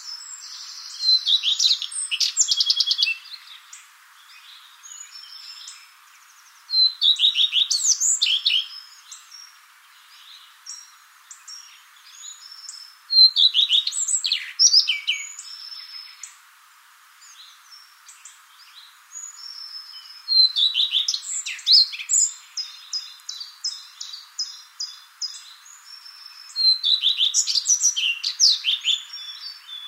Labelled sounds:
Common Redstart (Phoenicurus phoenicurus)
- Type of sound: song